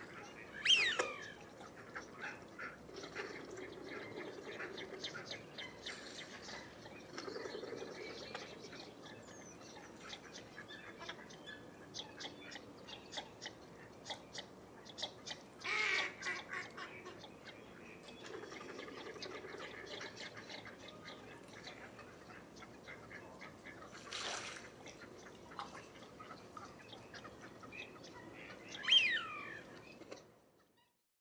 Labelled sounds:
Eurasian Wigeon (Mareca penelope)
- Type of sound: call